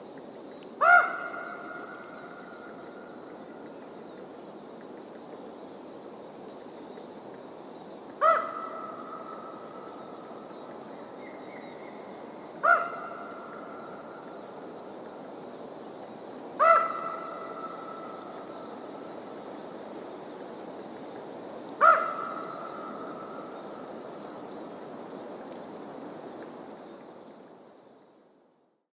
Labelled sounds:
Northern Raven (Corvus corax)